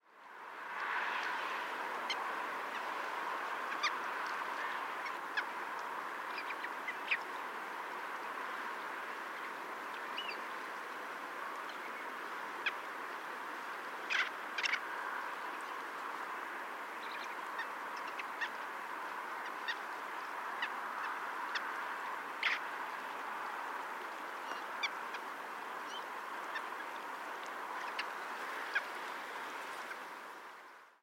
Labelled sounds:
Black-tailed Godwit (Limosa limosa)
- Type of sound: call
- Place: Dublin, Dublin City, County Dublin, Ireland
- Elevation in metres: 0
- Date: 2021-12-31 10:30